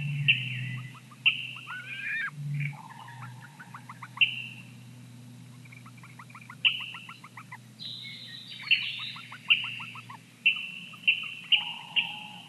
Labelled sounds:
Water Rail (Rallus aquaticus)
- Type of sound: song